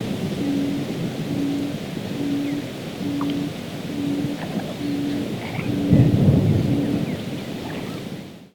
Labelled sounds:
Painted Buttonquail (Turnix varius)
- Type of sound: call
- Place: Mount Hope, Cobar Shire Council, New South Wales, Australia
- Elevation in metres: 160
- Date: 2017-09-14 07:30